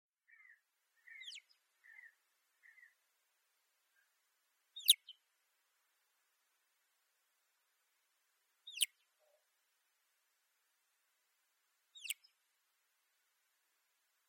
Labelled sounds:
Alpine Chough (Pyrrhocorax graculus)
- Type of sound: call
- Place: Reckingen VS, Goms, Wallis, Switzerland
- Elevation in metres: 1300
- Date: 2017-02-08 11:02